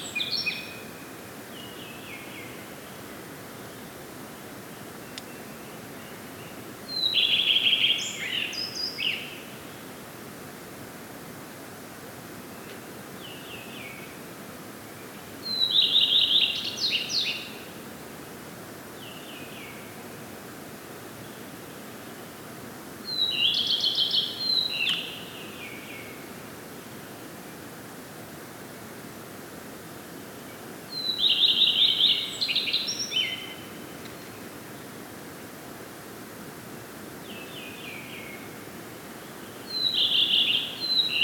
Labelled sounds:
Common Redstart (Phoenicurus phoenicurus)
- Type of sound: song